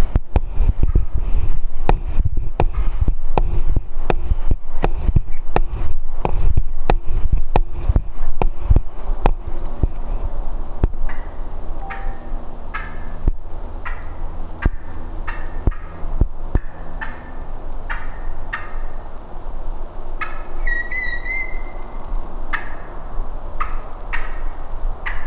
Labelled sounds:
Wild Turkey (Meleagris gallopavo)
- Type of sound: call